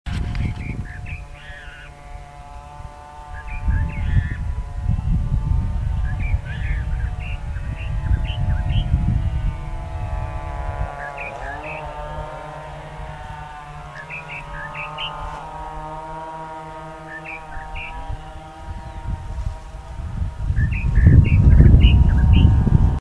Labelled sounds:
Tropical Mockingbird (Mimus gilvus)
- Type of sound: song
- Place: Tibacuy, Cuchilla del Quinini, Cundinamarca, Colombia
- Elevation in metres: 1500
- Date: 2011-08-15 08:00